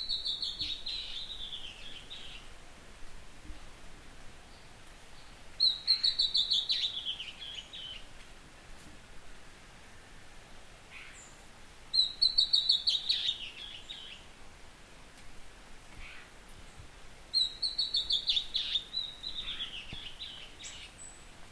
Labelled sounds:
Bertoni's Antbird (Drymophila rubricollis)